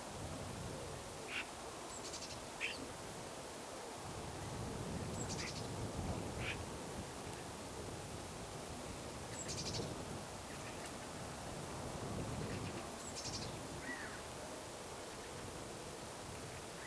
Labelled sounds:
Common Starling (Sturnus vulgaris)